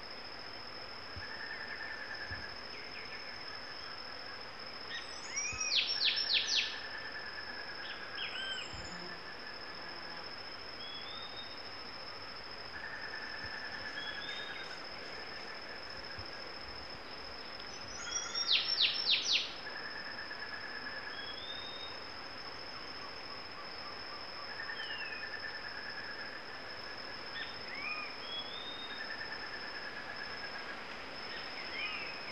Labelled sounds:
Flavescent Warbler (Myiothlypis flaveola)
- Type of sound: call